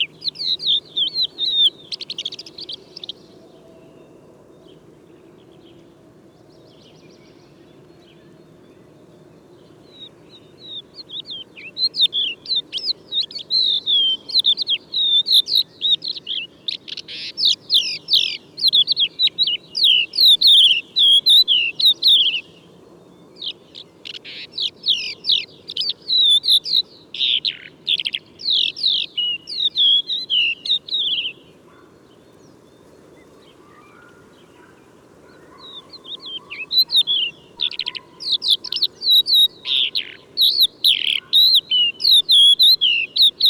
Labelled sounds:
Crested Lark (Galerida cristata)
- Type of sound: song